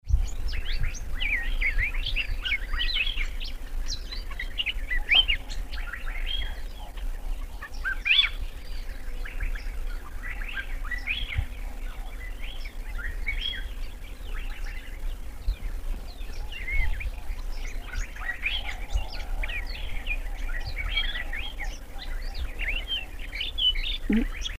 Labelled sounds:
Yellow-throated Greenbul (Arizelocichla chlorigula)
- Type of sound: song
- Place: Luwalo-area, Ndundulu forest, Udzungwa Mts., Tanzania
- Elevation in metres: 1700
- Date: 2011-10-30 06:37